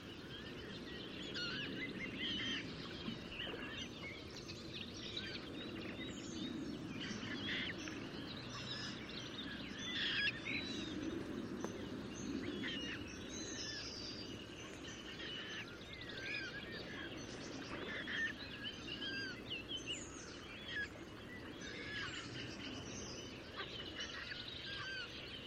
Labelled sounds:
Eurasian Coot (Fulica atra)
- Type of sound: call